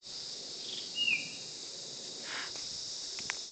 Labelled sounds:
Common Iora (Aegithina tiphia)
- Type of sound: alarm call, call
- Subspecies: humei
- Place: Mumbai, Mumbai Suburban, Maharashtra, India
- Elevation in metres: 130
- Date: 2016-04-19 13:30